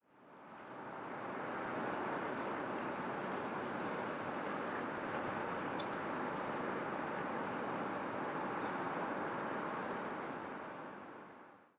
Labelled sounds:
White Wagtail (Motacilla alba)
- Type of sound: call, flight call
- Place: Tianlin Community, Shanghai, China
- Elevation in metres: 10
- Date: 2022-12-01 11:19